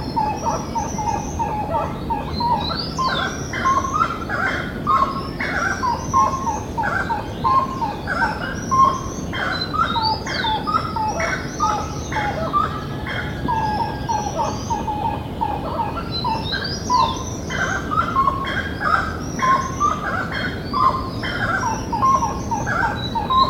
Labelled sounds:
Grey-cowled Wood Rail (Aramides cajaneus)
- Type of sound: duet